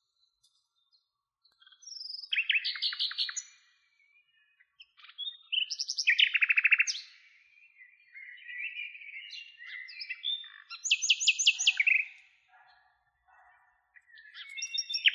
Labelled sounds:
Common Nightingale (Luscinia megarhynchos)
- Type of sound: song